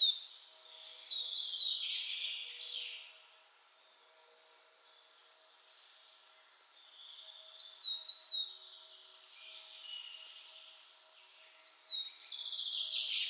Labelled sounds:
Willow Tit (Poecile montanus)
- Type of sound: song